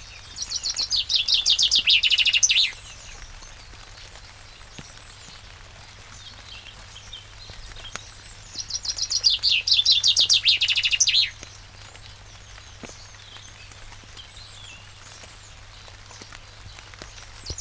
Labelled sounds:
Common Chaffinch (Fringilla coelebs)